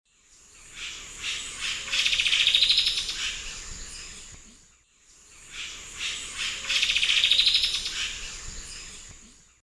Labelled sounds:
Striped Woodcreeper (Xiphorhynchus obsoletus)
- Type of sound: song
- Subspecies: palliatus
- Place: Sucumbíos: 'La Selva Jungle Lodge', n bank Río Napo, Ecuador
- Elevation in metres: 220